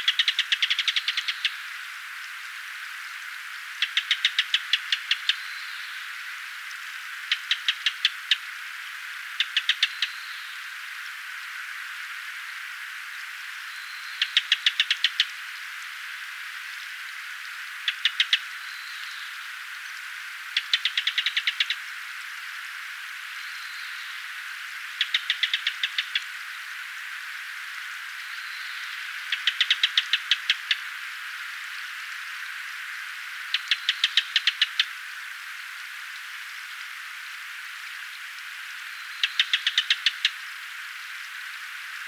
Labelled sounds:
Ring Ouzel (Turdus torquatus)